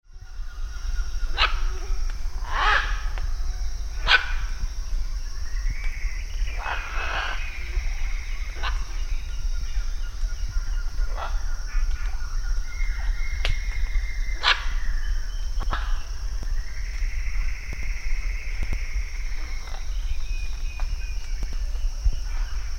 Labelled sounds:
Scarlet Macaw (Ara macao)
- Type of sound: call
- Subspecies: macao
- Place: ARCC, Madre de Dios, Peru
- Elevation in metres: 150
- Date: 2009-07-31 06:50
- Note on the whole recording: Initially 2, then joined by 2 more